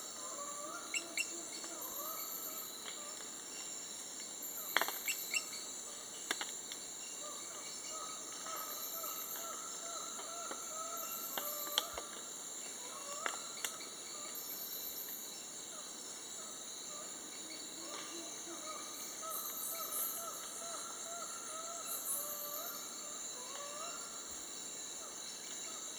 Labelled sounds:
Slaty-backed Forest Falcon (Micrastur mirandollei)
- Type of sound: call